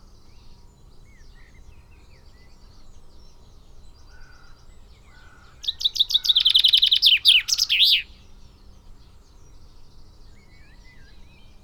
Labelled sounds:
Common Chaffinch (Fringilla coelebs)
- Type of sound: song